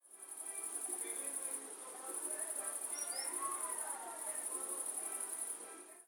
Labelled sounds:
Common Sandpiper (Actitis hypoleucos)
- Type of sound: flight call, nocturnal flight call
- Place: Montpellier, Hérault, Languedoc-Roussillon, France
- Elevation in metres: 50
- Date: 2020-08-08 02:30
- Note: urban noise in background